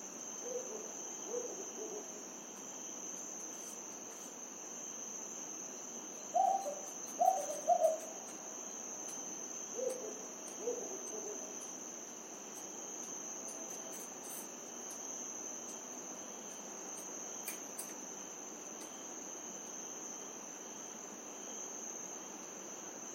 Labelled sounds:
African Wood Owl (Strix woodfordii)
- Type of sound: call